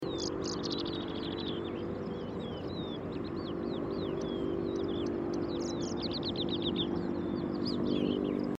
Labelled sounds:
Singing Bush Lark (Mirafra cantillans)
- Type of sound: song
- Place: Al Saad Lake - SE side, Saudi Arabia
- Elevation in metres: 170
- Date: 2022-08-19 15:00